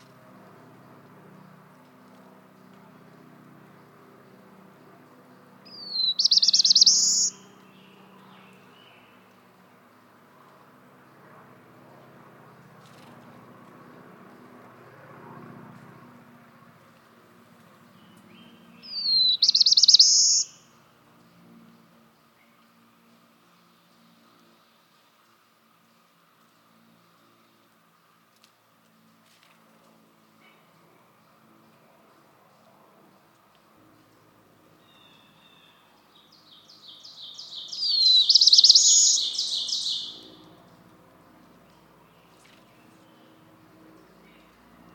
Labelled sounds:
Black-throated Blue Warbler (Setophaga caerulescens)
- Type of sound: song